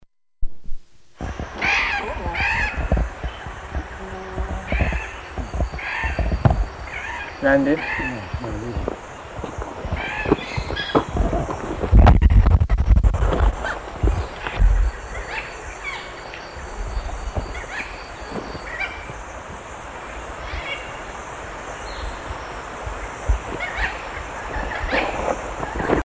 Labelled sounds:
Blue-headed Macaw (Primolius couloni)
- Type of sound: call, song
- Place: Peru Amazonia Lodge, Alto Madre de Dios, Peru
- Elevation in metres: 520
- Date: 2003-09-04 16:42